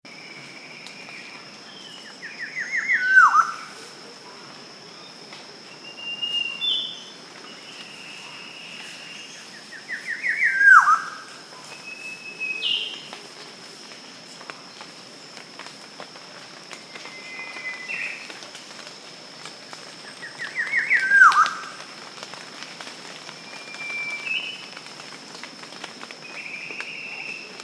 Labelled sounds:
Tanimbar Oriole (Oriolus decipiens)
- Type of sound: song
- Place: Tanimbar Islands: Site 1 Yamdena, Maluku, Indonesia
- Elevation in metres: 40
- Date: 2012-08-19 09:00
- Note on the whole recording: In taller trees of a remnant forest patch along a stream